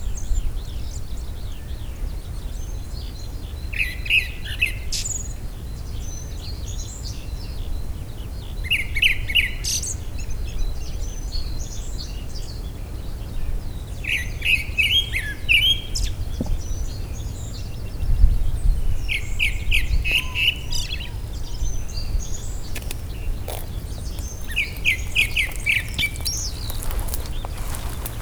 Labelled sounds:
Grey-backed Thrush (Turdus hortulorum)
- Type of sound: song